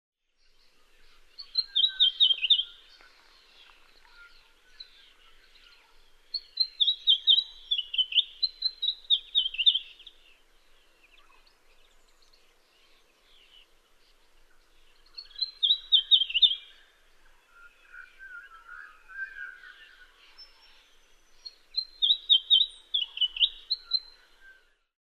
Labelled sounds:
Flame Robin (Petroica phoenicea)
- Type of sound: song
- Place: Missionary Road, North Bruny, Tasmania, Australia
- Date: 2023-11-01 13:00